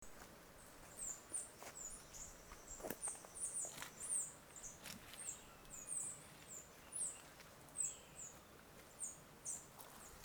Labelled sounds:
Orangequit (Euneornis campestris)
- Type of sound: song
- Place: Green Castle Estate, Robins Bay, Saint Mary Parish, Jamaica
- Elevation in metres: 70
- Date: 2015-01-16 10:50